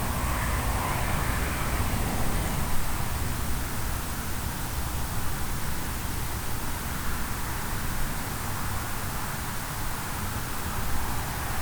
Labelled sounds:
Northern Cardinal (Cardinalis cardinalis)
- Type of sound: song